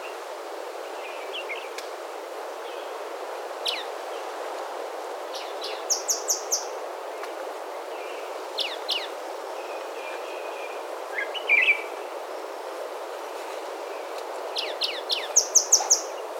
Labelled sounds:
Mauritius Fody (Foudia rubra)